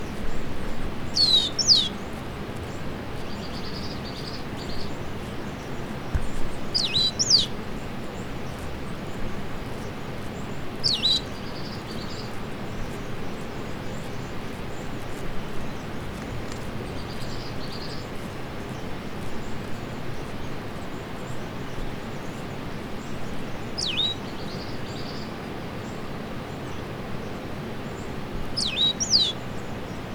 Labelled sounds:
Golden-collared Tanager (Iridosornis jelskii)
- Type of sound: song
- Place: Muñamachay, La Paz, BO, Bolivia
- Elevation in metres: 3453
- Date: 2006-10-03 06:10
- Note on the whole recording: track T1156. Certainty: 90%. Habitat: Cloudforest. Weather: Cold, overcast. Id-ed by: Voice. Sex of main vocalizer: M?. Number vocalizing: 1